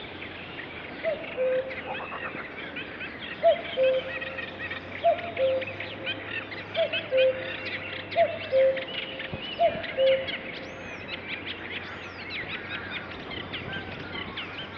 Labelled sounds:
Common Cuckoo (Cuculus canorus)
- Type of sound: call, flight call
- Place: Landkreis Vorpommern-Greifswald (near Mesekenhagen), Mecklenburg-Vorpommern, Germany
- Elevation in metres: 10
- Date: 2021-05-16 08:50
- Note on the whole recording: Bird was calling in an alder, abaout 10m over ground; @0:20 flight call, hunting another cuckoo; Tascam DR-100 MKiii + 40cm parabola; wav: 48kHz, 24bit; ~2min; mp3: 320kbps, LP 2000Hz 24dB; 46s